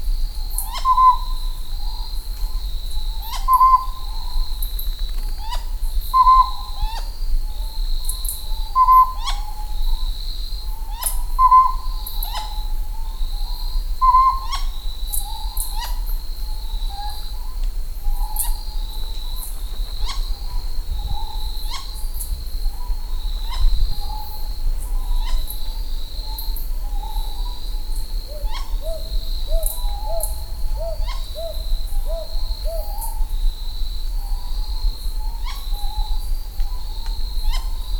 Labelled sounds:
Northern Boobook (Ninox japonica)
- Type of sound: song